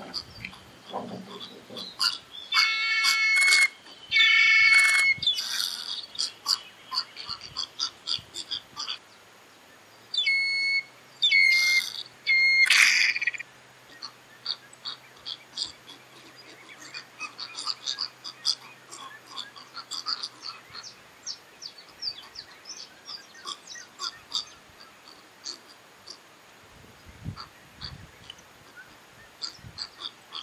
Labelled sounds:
Whistling Heron (Syrigma sibilatrix)